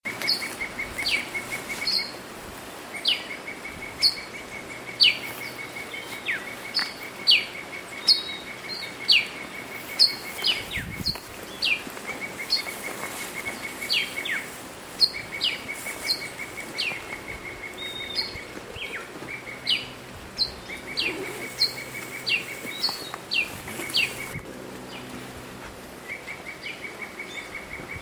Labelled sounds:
Orinoco Saltator (Saltator orenocensis)
- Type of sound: song
- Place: Los Llanos, Apure, Venezuela
- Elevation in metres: 90
- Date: 2001-12-25 00:00